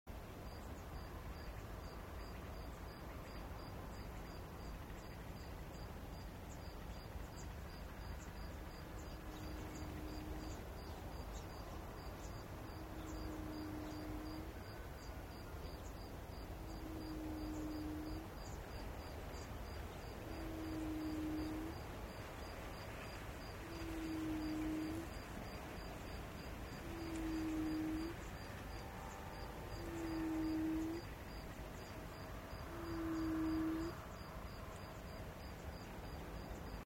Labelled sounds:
Common Buttonquail (Turnix sylvaticus)
- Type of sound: song
- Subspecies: sylvaticus
- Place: sidi moussa-oualidia, el jadida, marruecos, Morocco
- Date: 2017-06-23